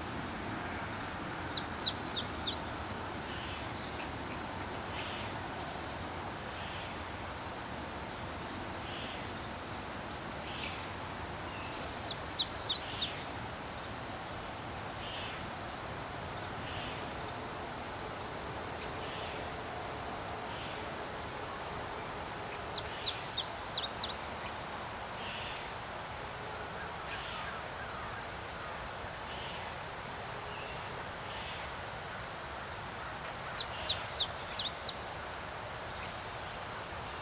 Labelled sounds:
Indigo Bunting (Passerina cyanea)
- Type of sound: subsong